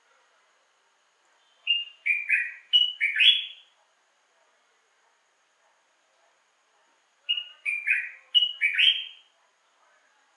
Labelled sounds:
Common Bulbul (Pycnonotus barbatus)
- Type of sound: song